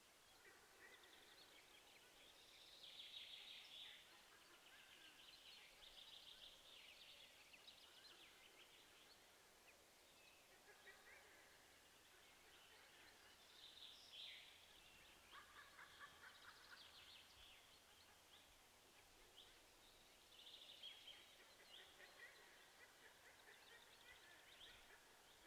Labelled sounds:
Black Grouse (Lyrurus tetrix)
- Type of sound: call
- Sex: female
- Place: Tivedens National Park, Västergötland, Sweden
- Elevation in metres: 170
- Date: 2016-04-10 23:57
- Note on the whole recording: Recorded with Telinga SSM